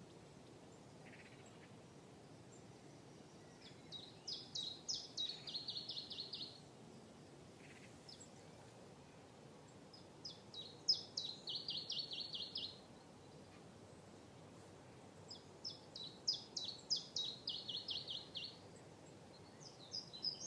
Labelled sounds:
Common Chiffchaff (Phylloscopus collybita)
- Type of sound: song